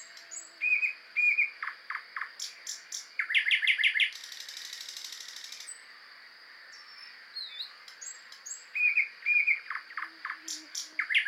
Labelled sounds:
Thrush Nightingale (Luscinia luscinia)
- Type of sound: song